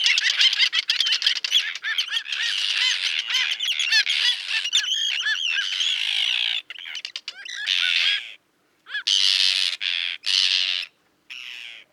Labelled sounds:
Arctic Tern (Sterna paradisaea)